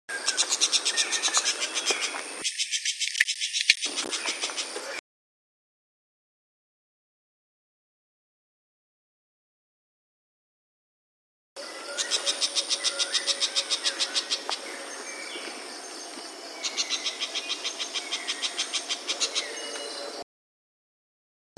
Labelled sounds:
Brown Shrike (Lanius cristatus)
- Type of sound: alarm call, call
- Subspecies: lucionensis
- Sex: male
- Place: Manila, Makati, Metro Manila, Philippines
- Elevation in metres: 10
- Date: 2013-08-02 07:00